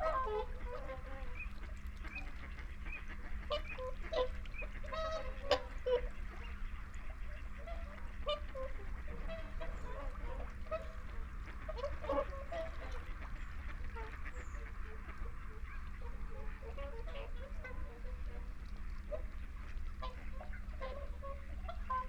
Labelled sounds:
Whooper Swan (Cygnus cygnus)